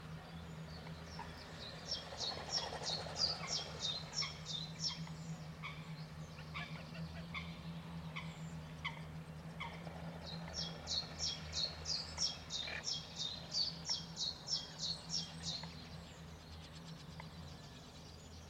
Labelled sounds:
Common Pochard (Aythya ferina)
- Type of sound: song
- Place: Val-Couesnon, Ille-et-Vilaine, Bretagne, France
- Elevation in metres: 10
- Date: 2022-03-16 11:30